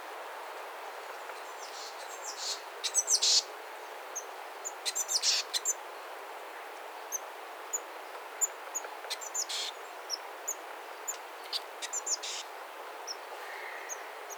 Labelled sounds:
Eurasian Blue Tit (Cyanistes caeruleus)
- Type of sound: call
- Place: Gemeinde Schlins (near Schlins), Feldkirch, Vorarlberg, Austria
- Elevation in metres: 550
- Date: 2021-02-22 10:30